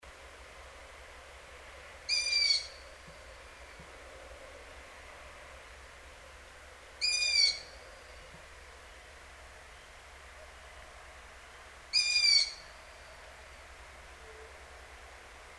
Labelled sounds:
Long-eared Owl (Asio otus)
- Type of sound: begging call, call fledgling
- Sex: female
- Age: juvenile, nestling
- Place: Kissing swamp near Kissing Village (bagno Całowanie w pobliżu wsi Całowanie), Poland
- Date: 2012-06-22 1:30
- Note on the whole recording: with some kind beak clapping on the end